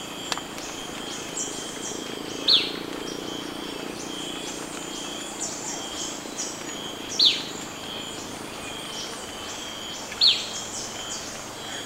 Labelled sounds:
Tawny-chested Flycatcher (Aphanotriccus capitalis)